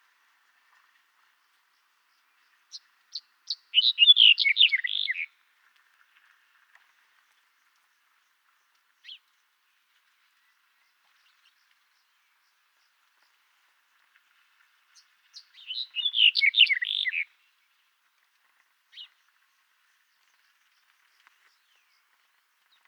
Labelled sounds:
Black-headed Bunting (Emberiza melanocephala)
- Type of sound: song
- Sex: male
- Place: Comuna Dobromir, Județul Constanța, Romania
- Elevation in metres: 170
- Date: 2014-06-21 05:30